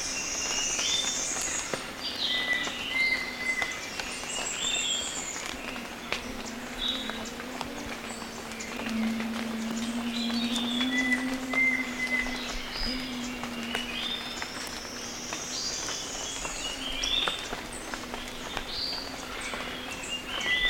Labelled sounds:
Three-striped Warbler (Basileuterus tristriatus)